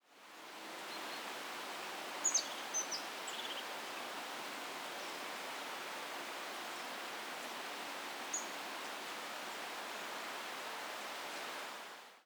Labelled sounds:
European Crested Tit (Lophophanes cristatus)
- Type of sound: call
- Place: Gemeinde Schlins (near Schlins), Feldkirch, Vorarlberg, Austria
- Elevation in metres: 550
- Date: 2021-12-14 12:30